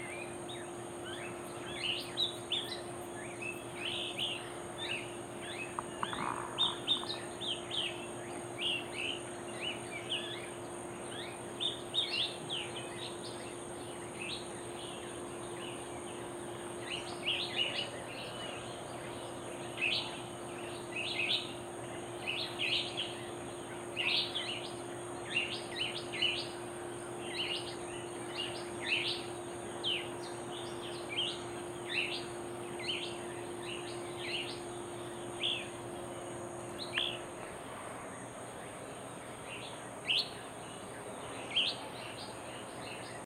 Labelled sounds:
Micronesian Myzomela (Myzomela rubratra)
- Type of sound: dawn song